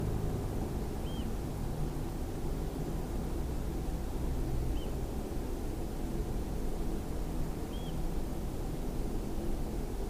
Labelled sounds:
Eurasian Oystercatcher (Haematopus ostralegus)
- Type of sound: call
- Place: Hobro, Mariagerfjord Municipality, North Denmark Region, Denmark
- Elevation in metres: 20
- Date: 2022-08-09 03:31